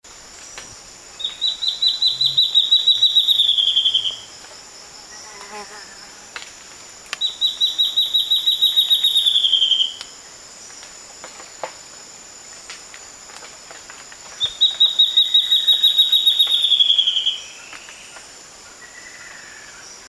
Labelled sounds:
Rufous-faced Antbird (Myrmelastes rufifacies)
- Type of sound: song
- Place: Cristalino Jungle Lodge-dry stream bed, Alta Floresta, Alta Floresta, State of Mato Grosso, Brazil
- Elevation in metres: 260
- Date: 2018-11-08 08:00
- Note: about 20ft away near a dry stream bed in terra firme